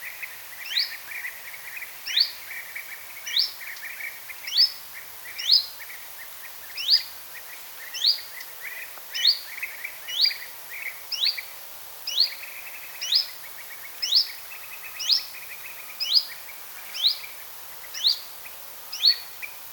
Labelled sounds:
Common Chiffchaff (Phylloscopus collybita)
- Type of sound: call
- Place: Zagreb, City of Zagreb, Croatia
- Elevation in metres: 110
- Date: 2022-08-31 09:30